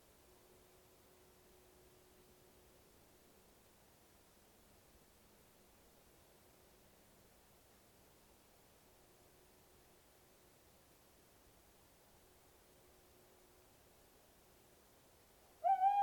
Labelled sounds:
Tawny Owl (Strix aluco)
- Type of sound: song